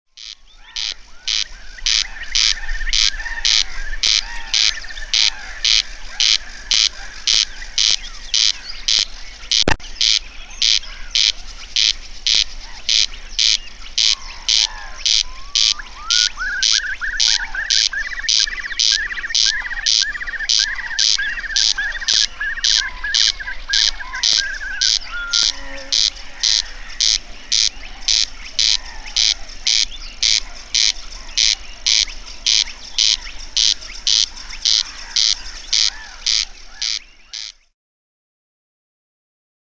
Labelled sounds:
Corn Crake (Crex crex)
- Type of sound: song
- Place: Sääperi, Värtsilä, Finland
- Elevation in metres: 70
- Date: 1989-06-05